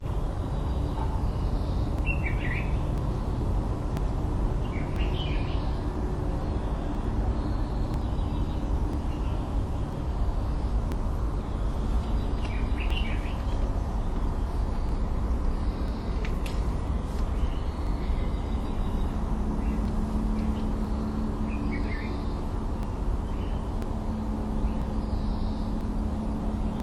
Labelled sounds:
White-spectacled Bulbul (Pycnonotus xanthopygos)
- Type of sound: song
- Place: Herzliya Pituach, Israel
- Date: 2011-04-17 7:30